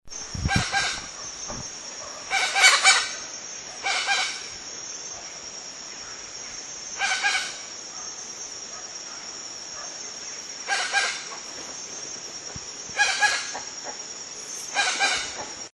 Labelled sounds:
Sulawesi Hornbill (Rhabdotorrhinus exarhatus)
- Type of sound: call
- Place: Bogani Nani Wartabone National Park, Sulawesi, Indonesia
- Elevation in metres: 350
- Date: 2007-08-08 16:15